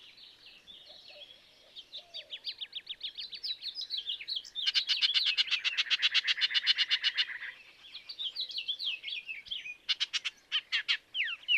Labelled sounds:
Bullock's Oriole (Icterus bullockii)